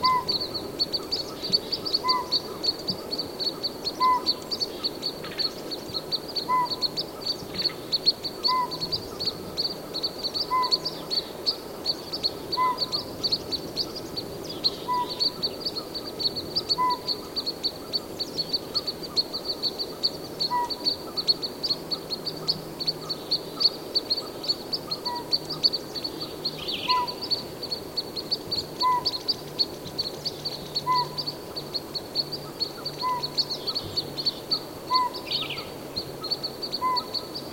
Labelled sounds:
Northern Pygmy Owl (Glaucidium californicum)
- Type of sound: call